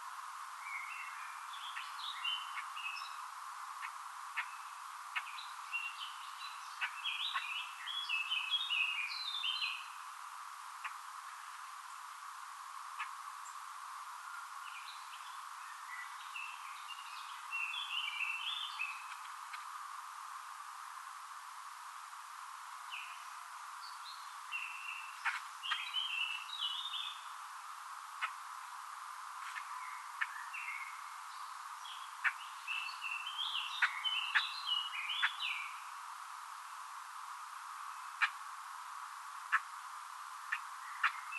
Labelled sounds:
Eurasian Blackcap (Sylvia atricapilla)
- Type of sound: song